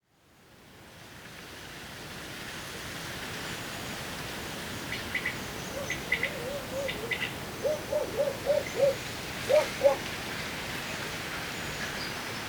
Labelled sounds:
Common Quail (Coturnix coturnix)
- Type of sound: song
- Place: Ribeira do Almagem Zona Norte, Tavira, Faro, Portugal
- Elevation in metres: 10
- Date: 2021-07-26 19:51